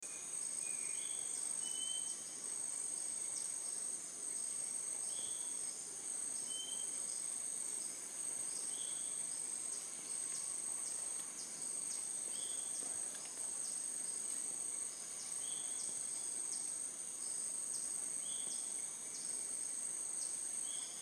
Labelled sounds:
Crested Eagle (Morphnus guianensis)
- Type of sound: call
- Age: adult
- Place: Chepigana District (near Yaviza), Darién Province, Panama
- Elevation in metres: 50
- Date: 2021-11-18